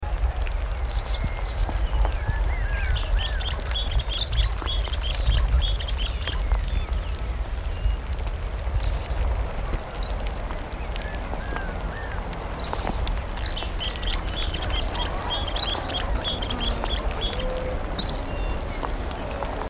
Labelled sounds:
Grey-winged Inca Finch (Incaspiza ortizi)
- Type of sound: song
- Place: Hacienda Limón, west of Balsas, Cajamarca, Peru
- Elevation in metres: 2000
- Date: 2008-08-08 07:00